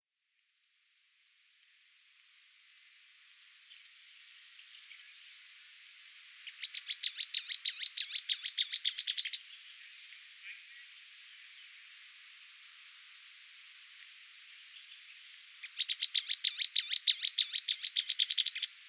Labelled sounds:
Dusky-tailed Canastero (Pseudasthenes humicola)
- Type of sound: song
- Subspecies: humicola
- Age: adult
- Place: Cerro Manquehue, Chile
- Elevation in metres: 1500
- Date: 2020-09-15 11:00